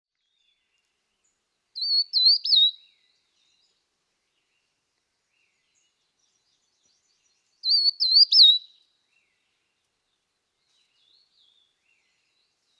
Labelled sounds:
Bar-throated Minla (Actinodura strigula)